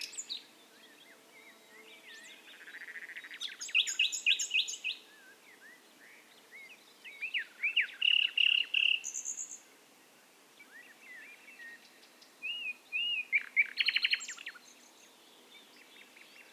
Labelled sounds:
Common Nightingale (Luscinia megarhynchos)
- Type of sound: song